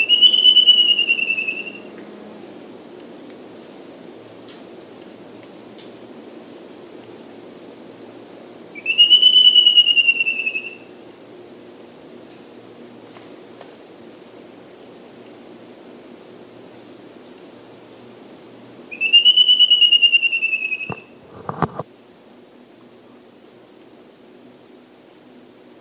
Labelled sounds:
Slaty-crowned Antpitta (Grallaricula nana)